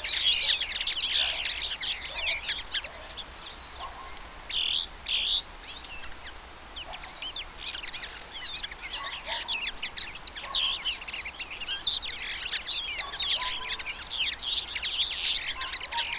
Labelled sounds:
Common Linnet (Linaria cannabina)
- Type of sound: subsong